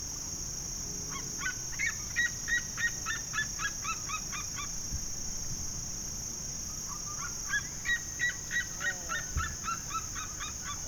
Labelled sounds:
Red-legged Seriema (Cariama cristata)
- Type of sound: song
- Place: Santa Isabel, São Gonçalo, Rio de Janeiro, Brazil
- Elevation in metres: 100
- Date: 2020-03-06 07:45